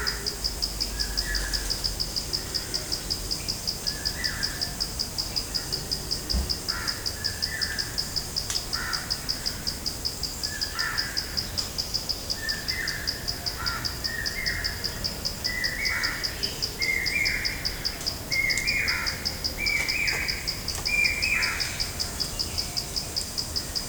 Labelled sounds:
Common Hawk-Cuckoo (Hierococcyx varius)
- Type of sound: call